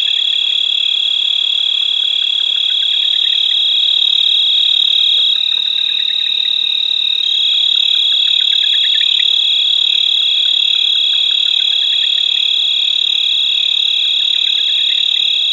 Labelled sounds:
Buff-collared Nightjar (Antrostomus ridgwayi)
- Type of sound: song